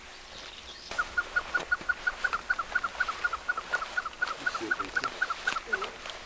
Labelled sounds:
Przevalski's Partridge (Alectoris magna)
- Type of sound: song
- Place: Haixi, Qinghai, China
- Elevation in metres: 3300
- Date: 2014-07-03 09:30